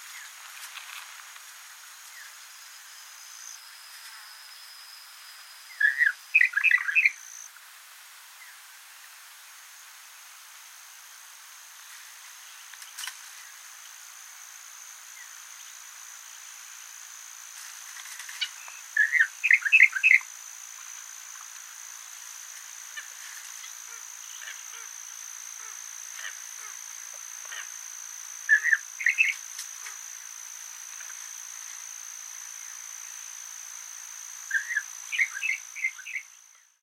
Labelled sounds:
Lesser Swamp Warbler (Acrocephalus gracilirostris)
- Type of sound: song